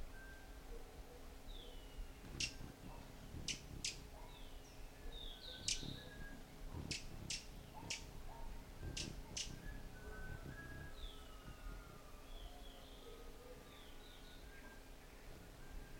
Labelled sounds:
Longuemare's Sunangel (Heliangelus clarisse)
- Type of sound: song